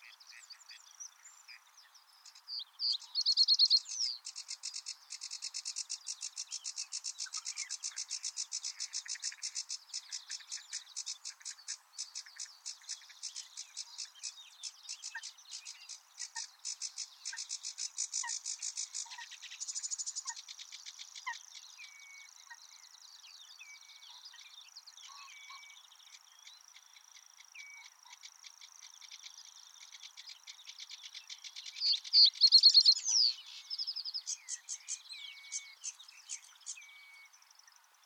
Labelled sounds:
Common Reed Bunting (Emberiza schoeniclus)
- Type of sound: song